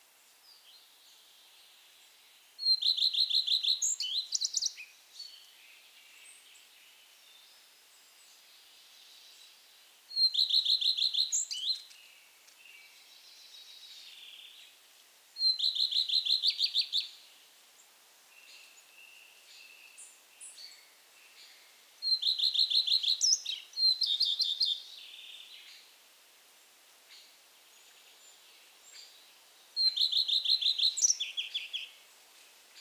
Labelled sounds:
Common Redstart (Phoenicurus phoenicurus)
- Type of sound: song